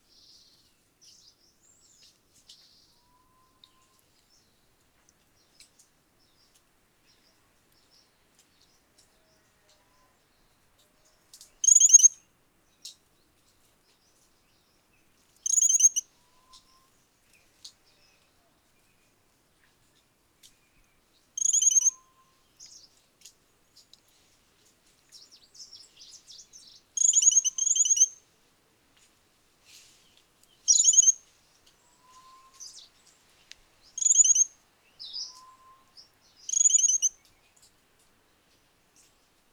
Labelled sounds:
Rufous Sibia (Heterophasia capistrata)
- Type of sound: call